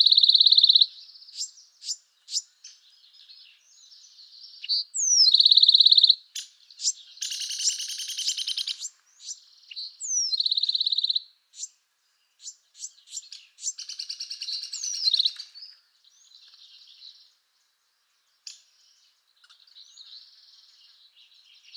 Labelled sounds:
Bewick's Wren (Thryomanes bewickii)